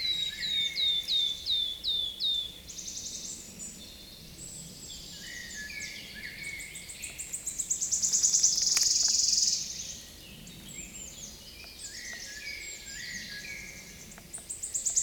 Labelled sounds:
Wood Warbler (Phylloscopus sibilatrix)
- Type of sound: song